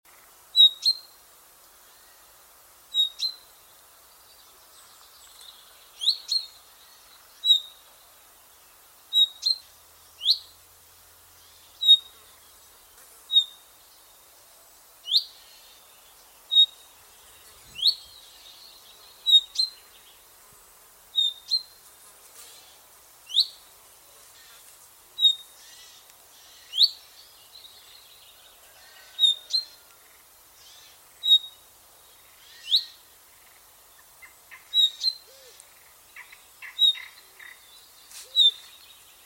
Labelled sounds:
Common Chaffinch (Fringilla coelebs)
- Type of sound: call
- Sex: male
- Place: Margem do Rio Minho, Vila Nova de Cerveira, Viana do Castelo, Portugal
- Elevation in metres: 0
- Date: 2022-06-18 09:24